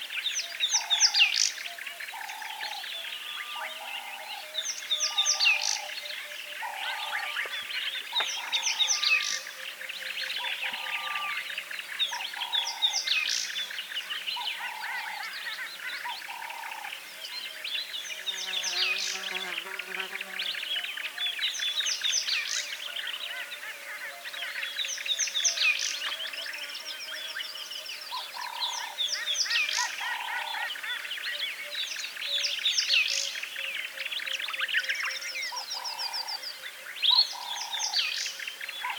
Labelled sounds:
Rattling Cisticola (Cisticola chiniana)
- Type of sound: song